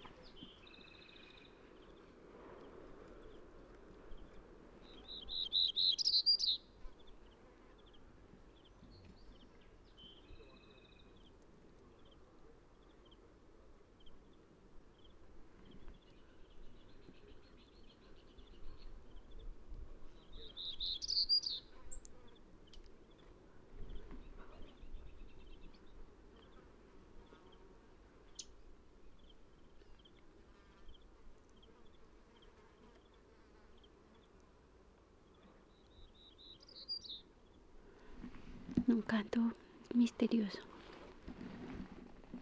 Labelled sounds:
Black-throated Grey Warbler (Setophaga nigrescens)
- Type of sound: song